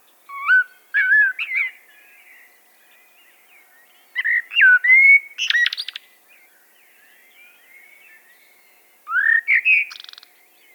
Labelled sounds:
Common Blackbird (Turdus merula)